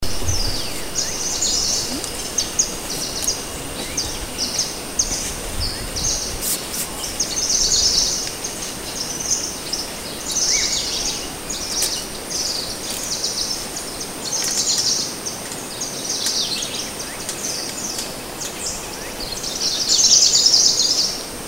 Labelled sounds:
Chestnut-capped Flycatcher (Erythrocercus mccallii)
- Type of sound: song
- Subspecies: nigeriae
- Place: Bobiri Butterfly Reserve, Ghana
- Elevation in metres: 100
- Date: 2010-03-09
- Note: Several birds bounding about a vine tangle above me